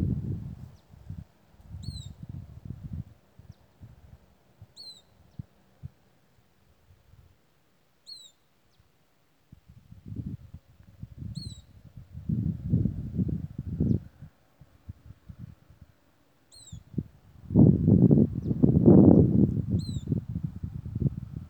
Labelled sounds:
Black-throated Thistletail (Asthenes harterti)
- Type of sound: song